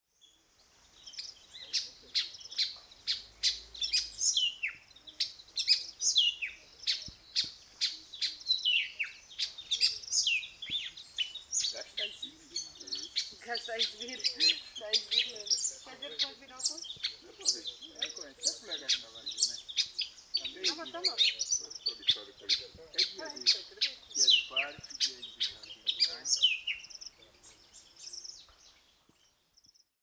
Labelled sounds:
Giant Sunbird (Dreptes thomensis)
- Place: Monte Cafe, Me-Zochi, Sao Tome
- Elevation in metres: 1200
- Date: 2022-06-07 09:30